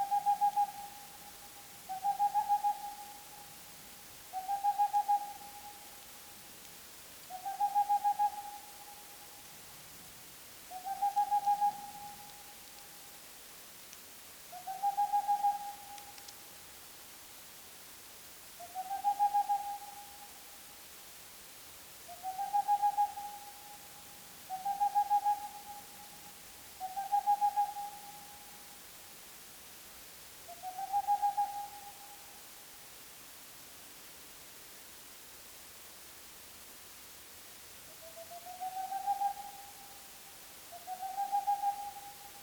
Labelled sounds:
Boreal Owl (Aegolius funereus)